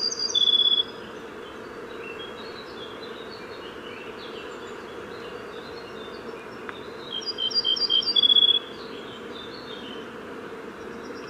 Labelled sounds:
Ortolan Bunting (Emberiza hortulana)
- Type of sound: song